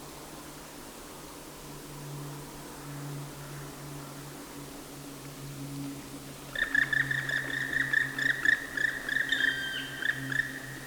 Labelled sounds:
Black Woodpecker (Dryocopus martius)